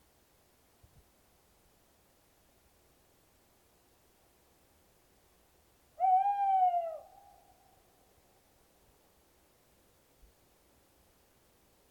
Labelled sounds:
Tawny Owl (Strix aluco)
- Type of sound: song